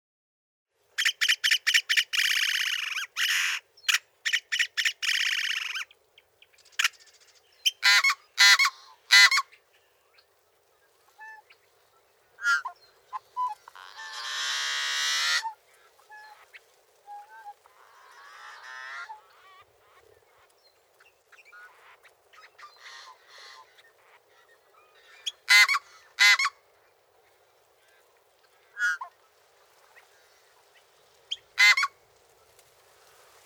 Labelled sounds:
Yellow-headed Blackbird (Xanthocephalus xanthocephalus)
- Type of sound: song
- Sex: male
- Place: Marble Hot Springs Road, Loyalton (in Sierra Valley), California, United States
- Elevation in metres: 1500
- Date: 2013-05-16 10:14
- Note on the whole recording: in marsh, more Yellow-headed Blackbirds in background